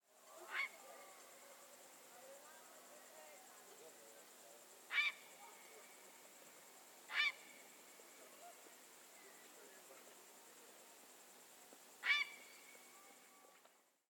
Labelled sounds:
Grey Heron (Ardea cinerea)
- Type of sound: flight call, nocturnal flight call
- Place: Gmina Kołczygłowy (near Barkocin), Powiat bytowski, Pomorskie, Poland
- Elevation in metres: 160
- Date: 2022-08-09 20:00
- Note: HPS NFC